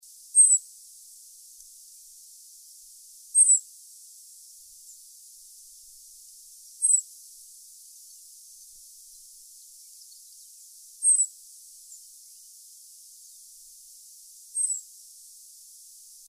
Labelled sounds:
Great Inca Finch (Incaspiza pulchra)
- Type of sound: call
- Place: San Damian, Ancash Region, Peru
- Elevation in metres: 2100
- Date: 2011-01-15